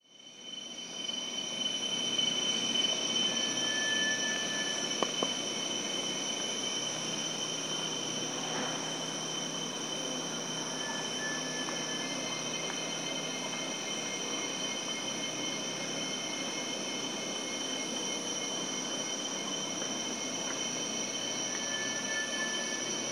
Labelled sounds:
Rail-babbler (Eupetes macrocerus)
- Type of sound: call
- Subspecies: borneensis
- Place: Seribu Riam, Murung Raya, Central Kalimantan, Indonesia
- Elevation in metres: 850
- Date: 2014-03-24 10:00